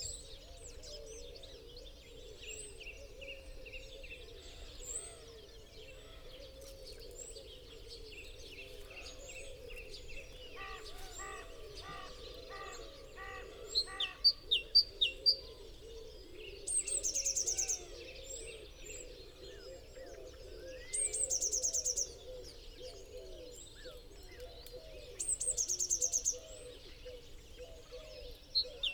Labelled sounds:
Eurasian Blue Tit (Cyanistes caeruleus)